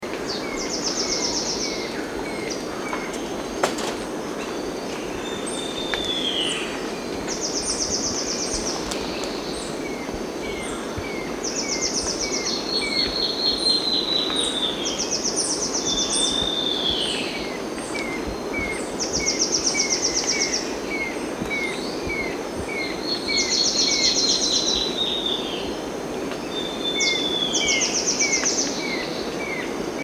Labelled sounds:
Para Gnatcatcher (Polioptila paraensis)
- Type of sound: song
- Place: Novo Progresso, State of Pará, Brazil
- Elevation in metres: 260
- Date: 2019-06-18 07:30